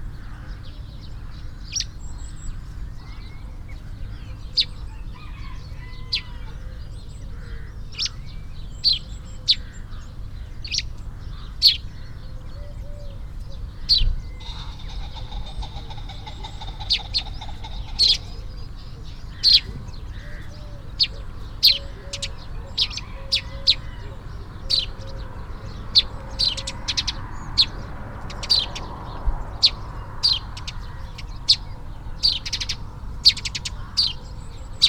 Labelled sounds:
Eurasian Tree Sparrow (Passer montanus)
- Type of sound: call